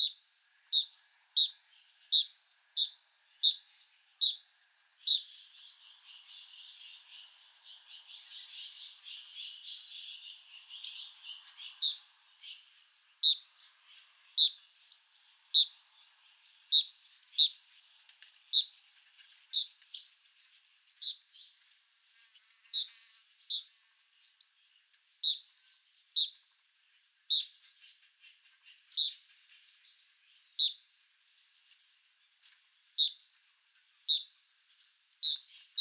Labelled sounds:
Canyon Wren (Catherpes mexicanus)
- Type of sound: call